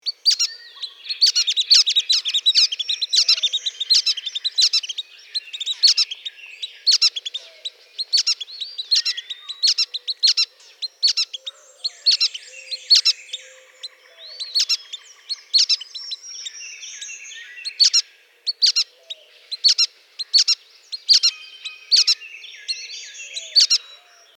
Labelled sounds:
Brown-headed Nuthatch (Sitta pusilla)
- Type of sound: call
- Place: Buffalo Creek, Ouachita NF, Scott Co., Arkansas, United States
- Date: 2009-04-28 08:00
- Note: song? and calls from a very agitated bird, given from a high exposed perch